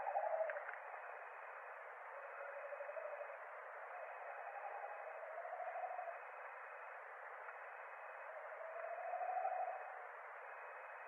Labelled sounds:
Tawny Owl (Strix aluco)
- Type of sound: call